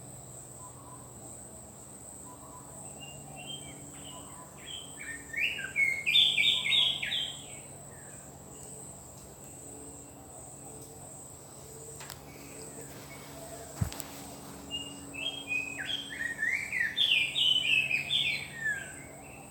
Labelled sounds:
Grey Whistler (Pachycephala simplex)
- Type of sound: song